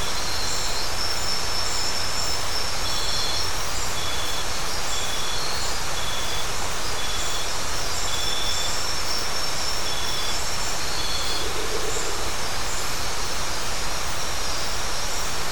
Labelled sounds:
Band-bellied Owl (Pulsatrix melanota)
- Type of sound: song